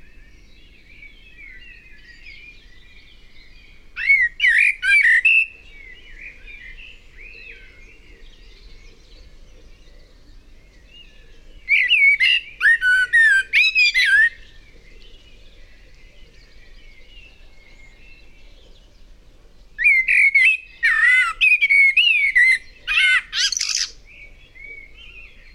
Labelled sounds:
Common Blackbird (Turdus merula)
- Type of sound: song